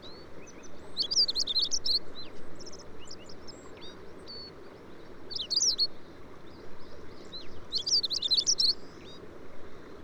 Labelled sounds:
Long-tailed Rosefinch (Carpodacus sibiricus)
- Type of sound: song